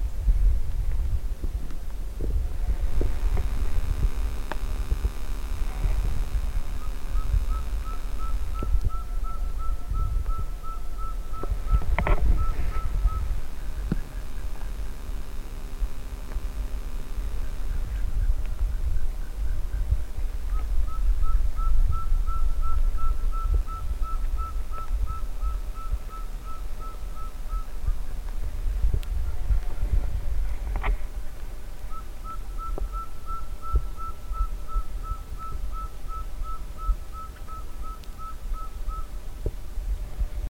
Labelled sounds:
Andean Pygmy Owl (Glaucidium jardinii)
- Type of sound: song